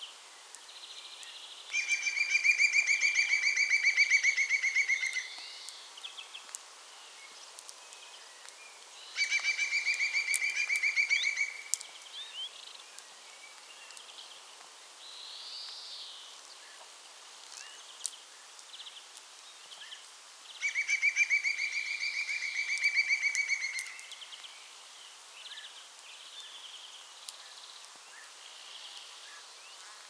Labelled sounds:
Iberian Green Woodpecker (Picus sharpei)
- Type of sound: song
- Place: El Condado (near Almonte), Huelva, Andalucía, Spain
- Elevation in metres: 0
- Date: 2018-05-05 09:00